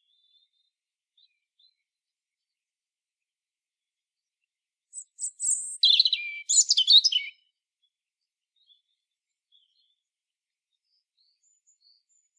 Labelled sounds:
European Robin (Erithacus rubecula)
- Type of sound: song